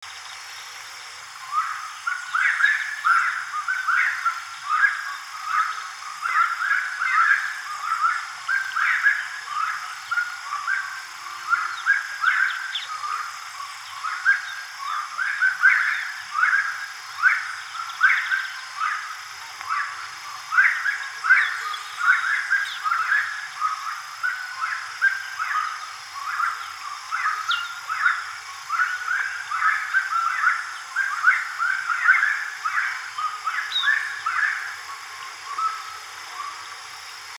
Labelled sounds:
Slaty-breasted Wood Rail (Aramides saracura)
- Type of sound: song
- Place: Caconde, São Paulo, Brazil
- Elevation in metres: 900
- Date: 2020-02-05 06:00
- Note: FCF 2793